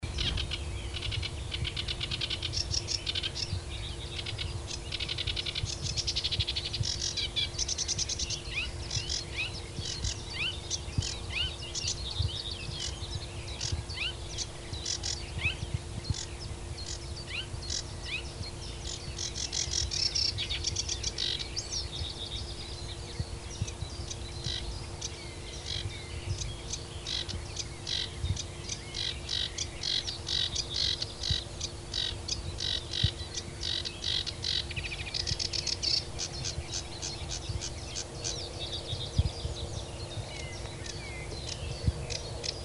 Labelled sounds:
Sedge Warbler (Acrocephalus schoenobaenus)
- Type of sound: song
- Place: Porsemosen, Denmark
- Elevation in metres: 10
- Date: 2011-07-08 04:46